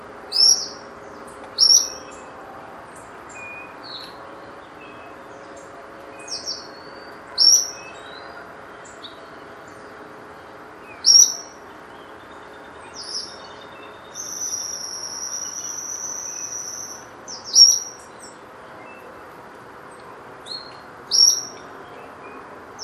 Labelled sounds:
Yellow-olive Flatbill (Tolmomyias sulphurescens)
- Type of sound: song
- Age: adult
- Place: Setor Samambaia, mata seca, perto da UFG-Agronomia, Goiânia-Goiás, Brazil
- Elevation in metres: 750
- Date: 2021-05-05 7:08